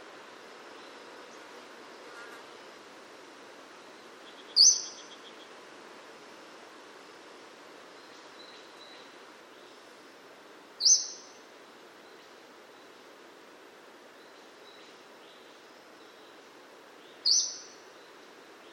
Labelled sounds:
Rufous Scrubbird (Atrichornis rufescens)